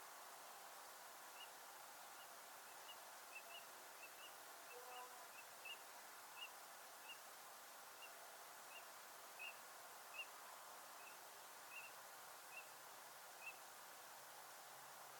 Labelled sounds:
Eurasian Teal (Anas crecca)
- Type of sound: flight call
- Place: Joué-l'Abbé, Sarthe, Pays de la Loire, France
- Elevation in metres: 70
- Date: 2021-02-23 01:00